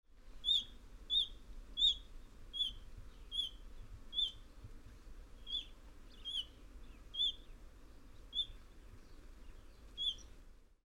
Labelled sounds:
Red-breasted Flycatcher (Ficedula parva)
- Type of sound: call
- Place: Linosa, Italy
- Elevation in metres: 40